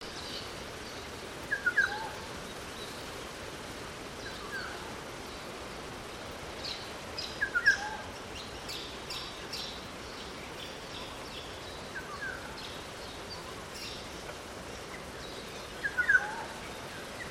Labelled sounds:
Timor Oriole (Oriolus melanotis)
- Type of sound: call
- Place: Bipolo, Timor, Indonesia
- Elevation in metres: 10
- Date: 2015-09-15 08:00